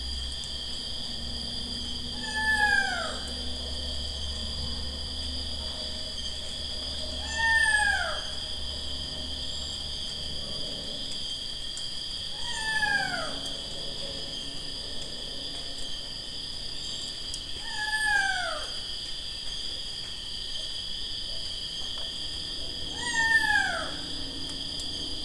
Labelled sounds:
Mottled Owl (Strix virgata)